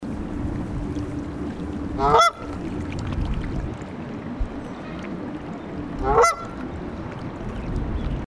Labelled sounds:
Canada Goose (Branta canadensis)
- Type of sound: call
- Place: Central Park, Manhattan, New York City, United States
- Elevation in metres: 20
- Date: 2014-08-01 06:30
- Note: habitat: city park behaviour: bird foraging in a pond